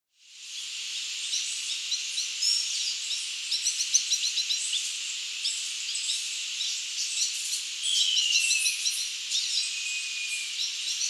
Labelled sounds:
Tawny-capped Euphonia (Euphonia anneae)
- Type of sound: call
- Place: Braulio Carrillo NP, Quebrada Gonzalez HQ, Las Palmas trail, Heredia, Costa Rica
- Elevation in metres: 500
- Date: 2010-03-15 09:20